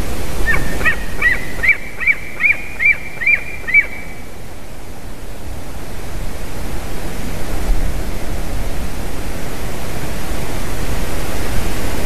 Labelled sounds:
White-tailed Eagle (Haliaeetus albicilla)